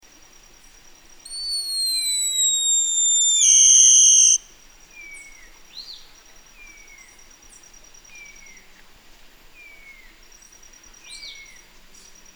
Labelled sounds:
Sharpbill (Oxyruncus cristatus)
- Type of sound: song
- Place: Shaime cutoff road, Zamora-Chinchipe, Ecuador
- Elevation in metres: 940
- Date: 2011-08-13 08:15
- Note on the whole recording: song about 15 minutes after speculative playback; intervals shortened. Picture by Roger Ahlman: